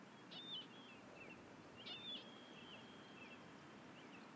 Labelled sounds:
Marbled Murrelet (Brachyramphus marmoratus)
- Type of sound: flight call
- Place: Redwood National and State Parks (near Orick), Humboldt County, California, United States
- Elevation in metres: 50
- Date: 2015-04-01 06:25
- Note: This 4 second recording captures a close flyby of at least two Marbled Murrelets. This recording has one distant keer and two close "modified" keers. This recording was made with an iPhone 5s with a Sennheiser shotgun microphone and Røde Rec application. This recording has not been edited in any manner but is a cut of a 10 minute recording